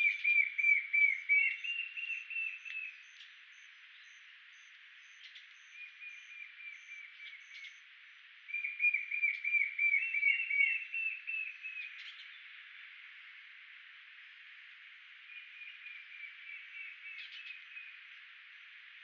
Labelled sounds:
White-shouldered Fire-eye (Pyriglena leucoptera)
- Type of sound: song